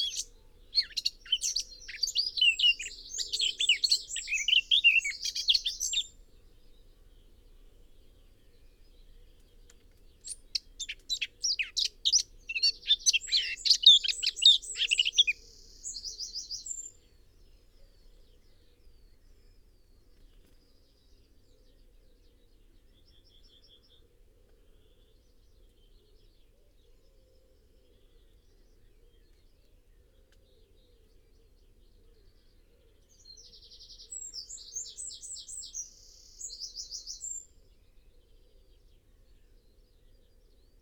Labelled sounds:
Eurasian Blackcap (Sylvia atricapilla)
- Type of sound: song